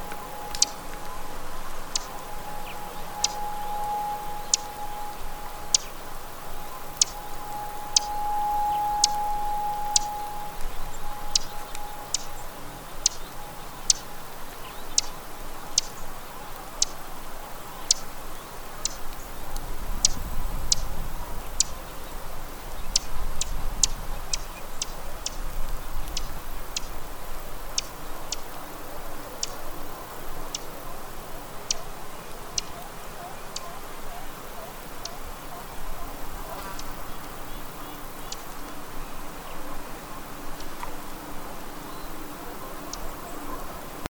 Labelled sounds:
Lincoln's Sparrow (Melospiza lincolnii)
- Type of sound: call